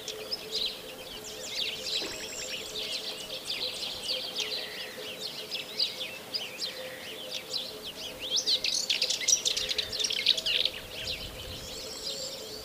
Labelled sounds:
Eastern Subalpine Warbler (Curruca cantillans)
- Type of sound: song